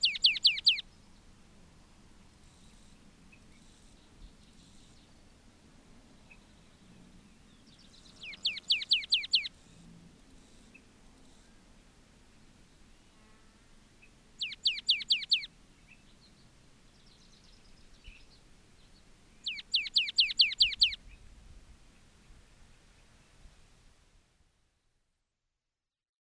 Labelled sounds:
Canyon Towhee (Melozone fusca)
- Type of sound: song